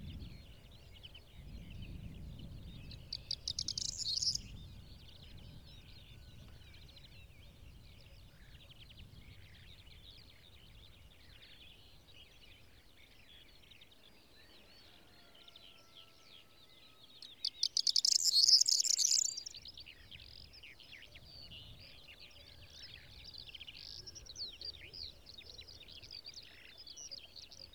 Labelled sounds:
Corn Bunting (Emberiza calandra)
- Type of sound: song